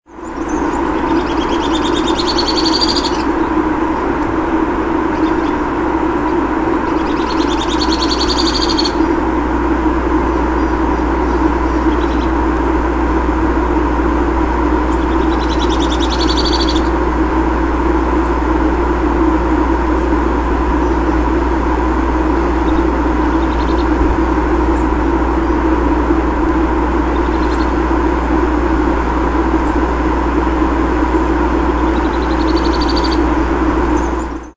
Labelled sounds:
Puna Thistletail (Asthenes helleri)
- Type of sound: song
- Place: below Cuyocuyo, Peru
- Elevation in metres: 3300
- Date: 2011-05-29 17:00
- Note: After playback. 2 birds in low shrubbery, probably only 1 singing. Presumably the (rather undistinguished?) undescribed form mentioned in Fjieldsa & Krabbe (Birds of the High Andes)